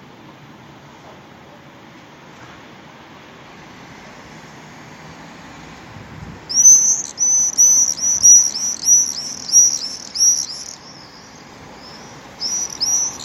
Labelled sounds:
Common Swift (Apus apus)
- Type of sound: duet